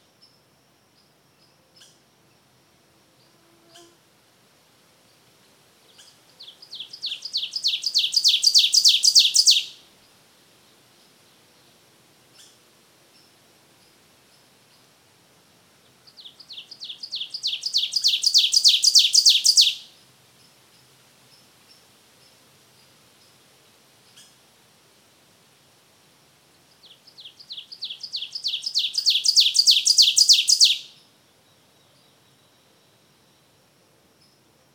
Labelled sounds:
Ovenbird (Seiurus aurocapilla)
- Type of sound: song